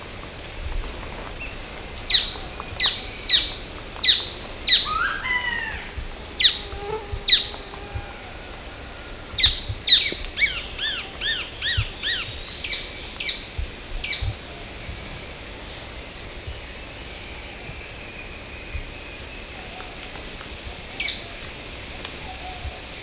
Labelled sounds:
White-flanked Antwren (Myrmotherula axillaris)
- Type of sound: call
- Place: Noel Kempff Mercado National Park, Flor de Oro, Bolivia
- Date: 2002-12-07 07:18
- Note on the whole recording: Perch height 5 m. Distance to mike: 10 m. Response to playback. Bird approached on playback. two cuts: one of female calls before playback and one of male and female vocalisations (loudsongs) after playback. Habitat: Evergreen lowland forest, Seasonally flooded forest. Ref: NKM13B419